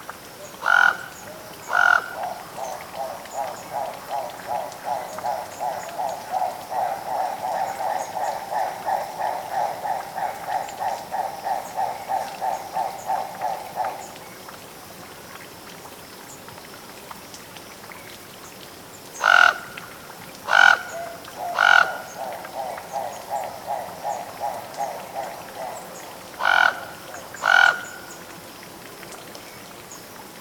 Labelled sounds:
White-necked Raven (Corvus albicollis)
- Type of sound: call